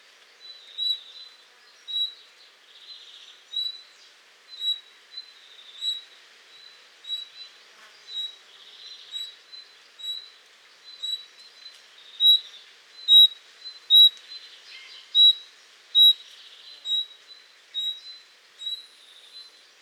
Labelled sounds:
Common Nightingale (Luscinia megarhynchos)
- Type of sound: alarm call